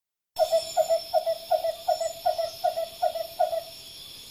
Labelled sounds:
Golden-whiskered Barbet (Psilopogon chrysopogon)
- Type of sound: song
- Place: Hala Bala Wildlife Research Station, Tambon Lochut, Amphoe Waeng, Chang Wat Narathiwat, Thailand
- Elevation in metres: 140
- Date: 2021-04-07 11:00